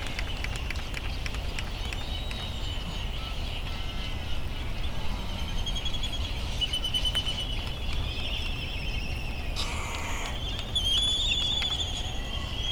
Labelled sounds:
Laysan Albatross (Phoebastria immutabilis)